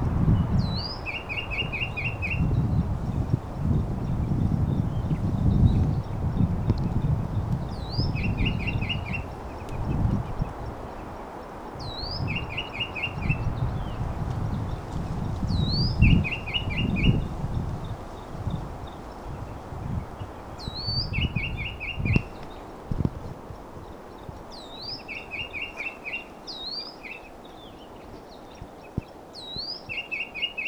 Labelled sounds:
Chestnut-vented Warbler (Curruca subcoerulea)
- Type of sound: call